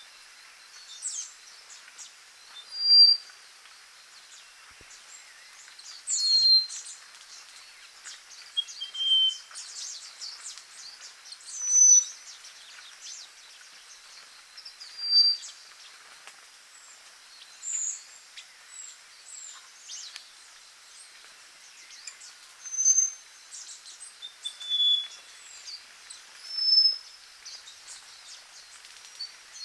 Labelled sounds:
Rufous-headed Tailorbird (Phyllergates heterolaemus)